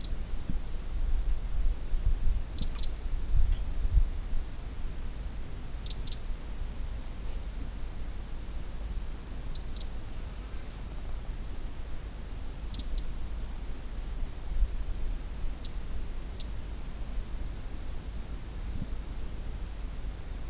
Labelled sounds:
Eurasian Wren (Troglodytes troglodytes)
- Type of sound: alarm call